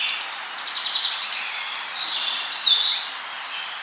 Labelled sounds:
Black Redstart (Phoenicurus ochruros)
- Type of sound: aberrant, song
- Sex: male
- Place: Lausen, Liestal, Basel-Landschaft, Switzerland
- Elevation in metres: 400
- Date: 2021-06-08 12:30
- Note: 2 cy hybrid, breeding with a common redstart female